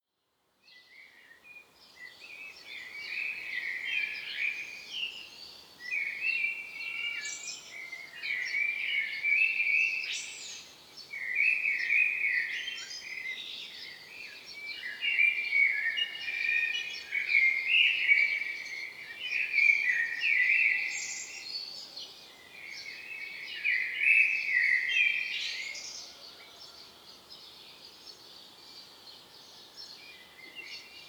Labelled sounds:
Common Blackbird (Turdus merula)
- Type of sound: song
- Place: Santa Maria, Mato Santo Espírito(near Tavira), Tavira, Faro, Portugal
- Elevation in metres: 30
- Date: 2020-03-19 05:54